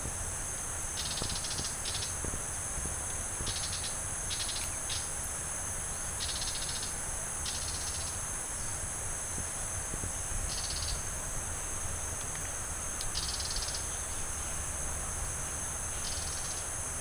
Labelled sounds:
Bay Wren (Cantorchilus nigricapillus)